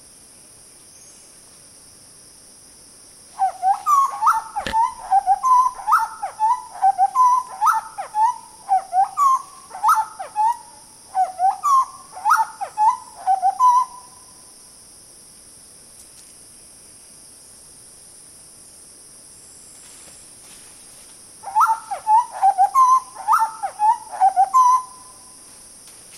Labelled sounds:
Large Scimitar Babbler (Erythrogenys hypoleucos)
- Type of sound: call